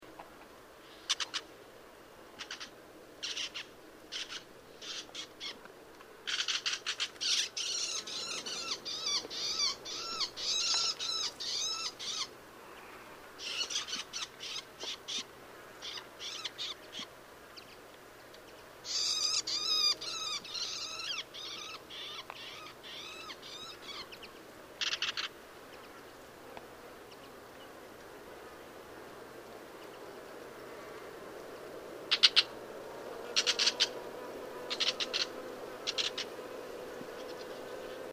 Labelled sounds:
Woodchat Shrike (Lanius senator)
- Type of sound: call
- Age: juvenile
- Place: Anoia (near San Salvador de Guardiola), Barcelona, Cataluña, Spain
- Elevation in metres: 480
- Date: 2020-07-16 11:00